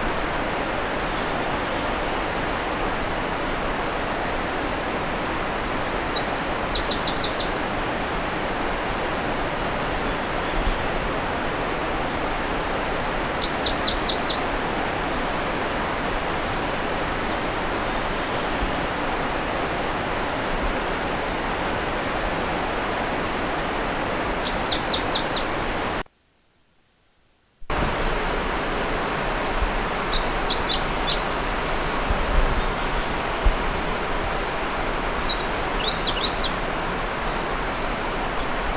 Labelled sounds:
Green-crowned Warbler (Phylloscopus burkii)
- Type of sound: song